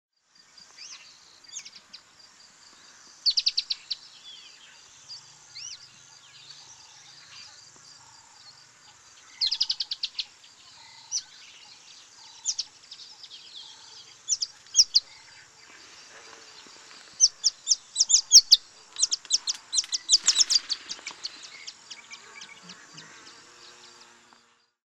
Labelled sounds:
Speckled Mousebird (Colius striatus)
- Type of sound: call
- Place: River wetland east of Mbala, Northern province, Zambia
- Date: 2016-09-16 10:00